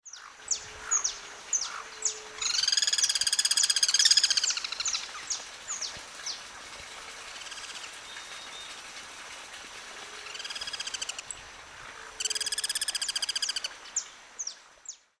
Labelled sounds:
Guira Cuckoo (Guira guira)
- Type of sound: call
- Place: Montividiu, Montividiu, Goiás, Brazil
- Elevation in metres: 850
- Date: 2015-01-27 18:30